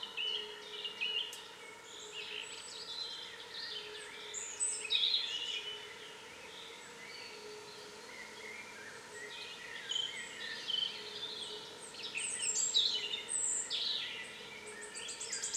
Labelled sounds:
Wood Warbler (Phylloscopus sibilatrix)
- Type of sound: song